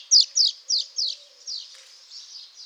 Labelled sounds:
Common House Martin (Delichon urbicum)
- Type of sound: "trill", flight call
- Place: Chavenay, Yvelines, Île-de-France, France
- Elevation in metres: 130
- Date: 2020-05-08 09:00